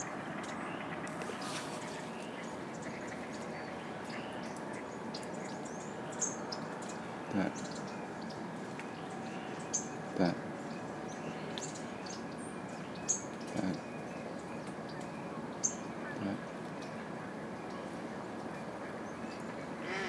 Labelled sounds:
Northern Waterthrush (Parkesia noveboracensis)
- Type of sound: call
- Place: Arcata, Humboldt County, California, United States
- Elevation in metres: 10
- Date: 2014-12-22 08:20
- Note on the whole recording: This 2+ minute recording has at least 99 chip notes of a Northern Waterthrush. The first 14 or so were higher pitched (about 6kHz) and the remainder dropped in pitch to approx 4kHz